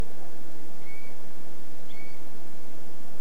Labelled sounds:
Little Grebe (Tachybaptus ruficollis)
- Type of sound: nocturnal flight call
- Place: Beaumont-lès-Valence, Drôme, Auvergne-Rhône-Alpes, France
- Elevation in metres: 150
- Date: 2020-04-02 02:41